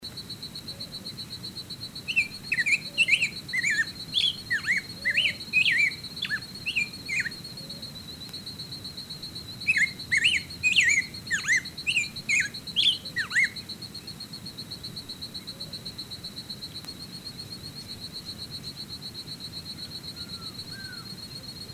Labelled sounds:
Golden Grosbeak (Pheucticus chrysogaster)
- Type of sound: song
- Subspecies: chrysogaster
- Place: Azuay: upper Yunguilla Valley, Ecuador
- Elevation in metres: 1550
- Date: 2012-03-02 18:15